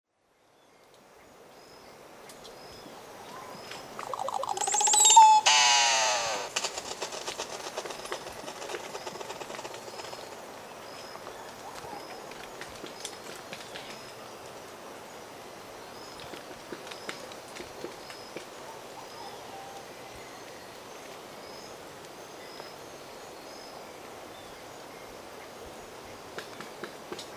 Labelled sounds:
Crested Oropendola (Psarocolius decumanus)
- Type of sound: Song
- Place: San Antonio, Turimiquire, Venezuela
- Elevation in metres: 800
- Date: 2006-12-23 17:00